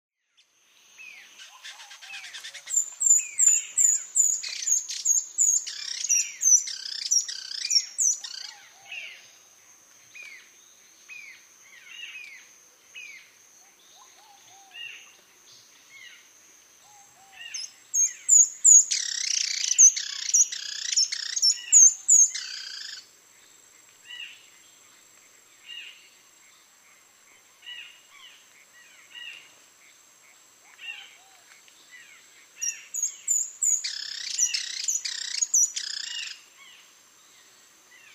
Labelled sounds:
Speckled Spinetail (Cranioleuca gutturata)
- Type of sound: song
- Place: Matraca trail, Inirida, Guainia, Colombia
- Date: 2021-11-21 10:00